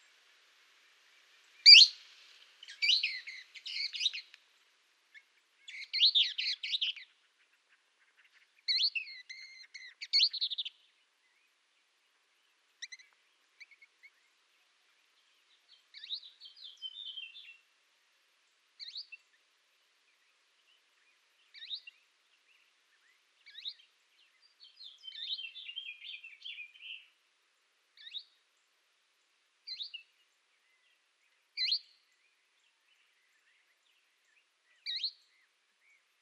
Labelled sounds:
Thick-billed Kingbird (Tyrannus crassirostris)
- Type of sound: call